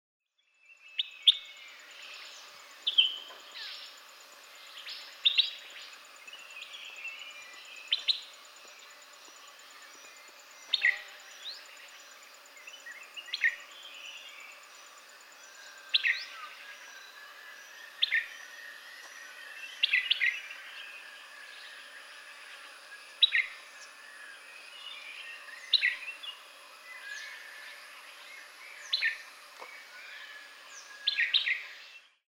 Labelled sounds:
Red-whiskered Bulbul (Pycnonotus jocosus)
- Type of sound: call
- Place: Idamalayer Dam Road, Idukki County, Kerala, India
- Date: 2017-04-10 8:00